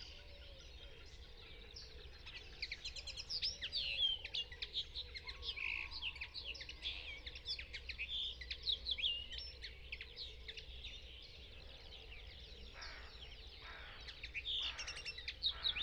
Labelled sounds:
Common Linnet (Linaria cannabina)
- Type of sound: song